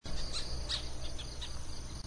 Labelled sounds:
Crested Treeswift (Hemiprocne coronata)
- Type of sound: flight call
- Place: Ban Wang Ngern, Thailand
- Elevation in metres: 400
- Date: 2018-10-23 08:00
- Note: perching beside the road about 80 of them